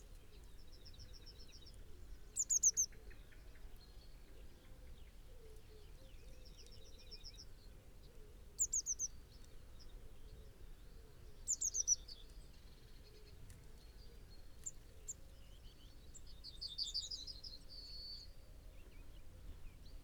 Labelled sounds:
Eurasian Blue Tit (Cyanistes caeruleus)
- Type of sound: call
- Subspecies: obscurus
- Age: adult
- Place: Ryedale District (near West Lutton), North Yorkshire, England, United Kingdom
- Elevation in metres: 90
- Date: 2021-02-21 08:21